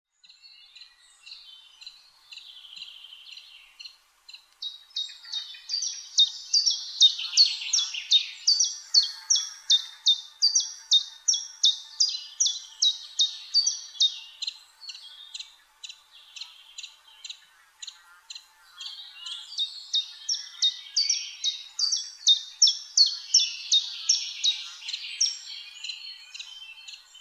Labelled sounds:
Common Chiffchaff (Phylloscopus collybita)
- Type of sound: song
- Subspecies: collybita
- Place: Gmina Leoncin (near Leoncin), nowodworski, mazowieckie, Poland
- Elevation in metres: 70
- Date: 2014-06-05 19:00
- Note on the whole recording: Aberrant song